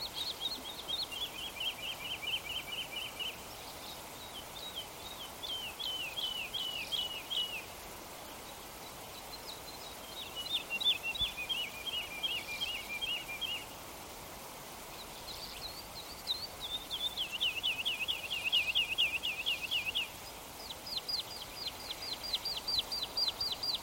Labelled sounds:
Woodlark (Lullula arborea)
- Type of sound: song